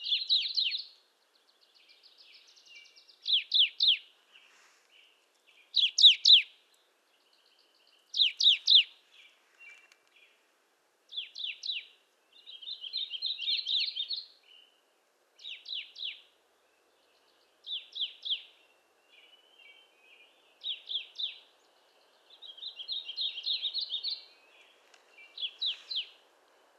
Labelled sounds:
Olive Warbler (Peucedramus taeniatus)